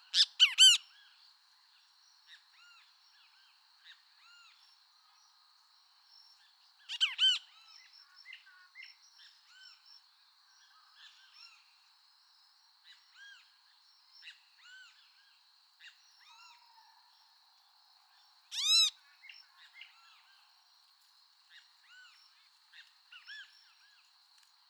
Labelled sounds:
Great Kiskadee (Pitangus sulphuratus)